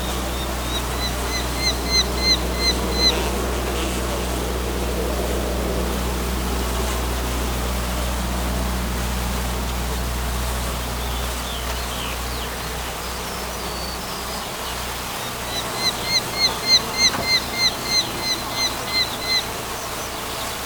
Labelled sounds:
Eurasian Hobby (Falco subbuteo)
- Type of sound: call, song
- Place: Trögden, Uppsala län, Sweden
- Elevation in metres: 10
- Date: 2017-06-14 11:00
- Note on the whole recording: Some falcon, I guess but which one? Same bird as the one in XC375424